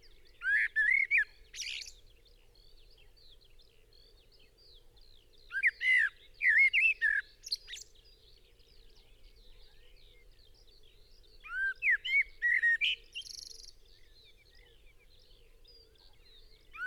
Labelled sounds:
Common Blackbird (Turdus merula)
- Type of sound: song